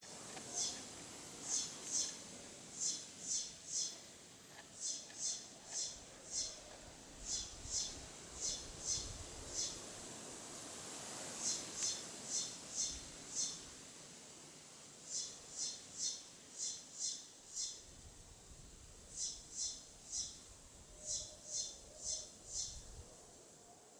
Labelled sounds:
Rufous-browed Wren (Troglodytes rufociliatus)
- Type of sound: call
- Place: Parque ecológico Portezuelo Mountain, El Salvador
- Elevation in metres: 1500
- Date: 2015-10-11 14:00